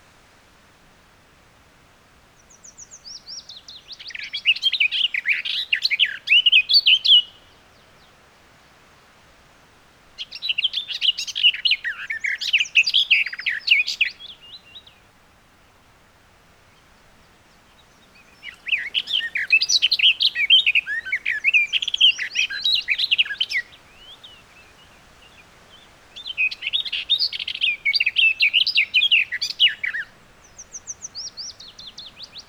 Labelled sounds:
Garden Warbler (Sylvia borin)